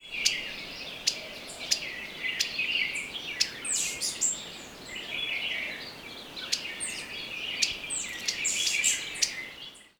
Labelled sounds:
Mauritius Fody (Foudia rubra)
- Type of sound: call
- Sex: male
- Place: Alexandra Falls, Black River Gorges National Park, Savanne District, Mauritius
- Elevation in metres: 650
- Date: 2017-10-03 09:15